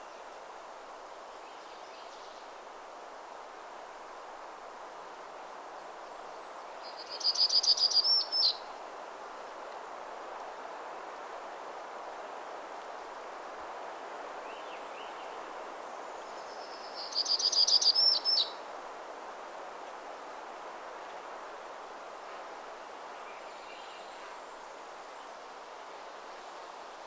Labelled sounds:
Hermit Warbler (Setophaga occidentalis)
- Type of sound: song